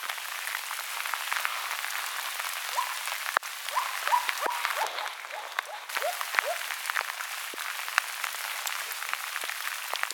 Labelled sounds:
Black-throated Huet-huet (Pteroptochos tarnii)
- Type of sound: call
- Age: adult
- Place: Puerto Montt, Llanquihue Province, Los Lagos, Chile
- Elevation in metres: 650
- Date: 2023-11-05 08:30
- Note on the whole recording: Calls from single individual in woods in morning with steady rain